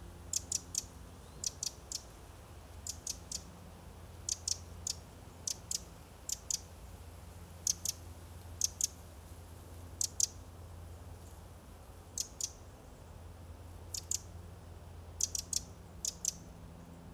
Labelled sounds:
Eurasian Wren (Troglodytes troglodytes)
- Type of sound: alarm call
- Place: East Northamptonshire District, Northamptonshire, England, United Kingdom
- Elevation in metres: 90
- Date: 2023-11-06 09:30
- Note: Calls from bird in bracken, possibly alarmed by recordist